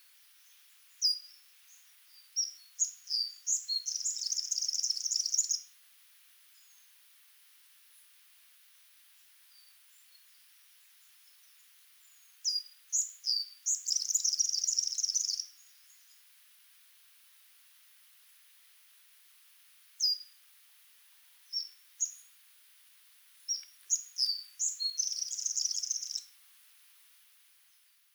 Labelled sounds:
Eastern Double-collared Sunbird (Cinnyris mediocris)
- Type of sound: song